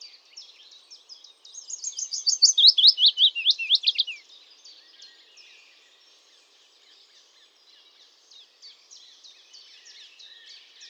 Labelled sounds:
Willow Warbler (Phylloscopus trochilus)
- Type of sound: song